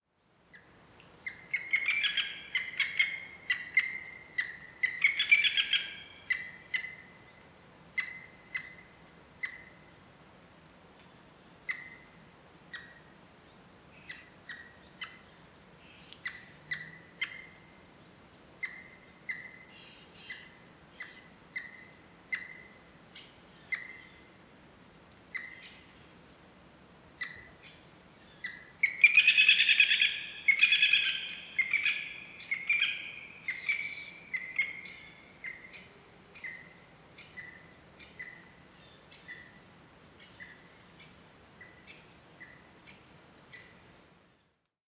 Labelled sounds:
Grey-headed Woodpecker (Picus canus)
- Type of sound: call
- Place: Häggnäs, Vindeln Municipality, Västerbottens län, Sweden
- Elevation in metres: 130
- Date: 2021-10-09 08:00